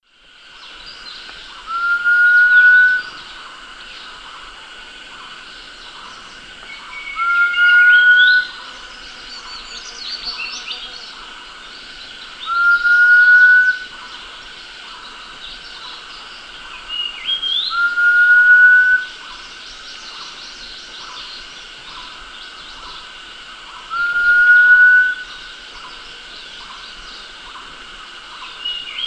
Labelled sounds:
Rufous-throated Partridge (Arborophila rufogularis)
- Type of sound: song
- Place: Umphang Trail, Chong Yen, Mae Wong NP, Thailand
- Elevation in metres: 1230
- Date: 2014-03-19 10:30
- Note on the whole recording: Blue Pitta at 2:31